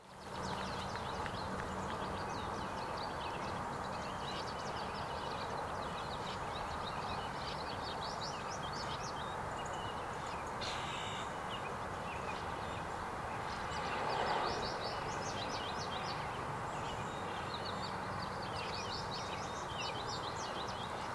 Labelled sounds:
American Goldfinch (Spinus tristis)
- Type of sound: song
- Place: Peterborough, Peterborough County, Ontario, Canada
- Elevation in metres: 220
- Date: 2015-04-21 05:30
- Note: Birds singing in Aspen stand beside road